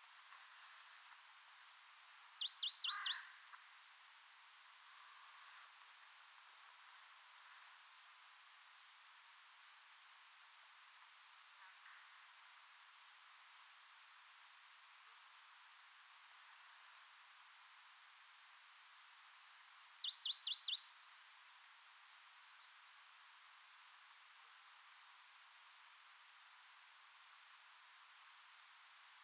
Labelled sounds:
Dusky Warbler (Phylloscopus fuscatus)
- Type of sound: song